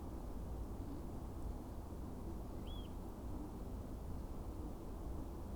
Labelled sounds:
Eurasian Oystercatcher (Haematopus ostralegus)
- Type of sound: nocturnal flight call
- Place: Great Britain (near Huddersfield), West Yorkshire, England, United Kingdom
- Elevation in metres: 150
- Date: 2021-09-19 01:07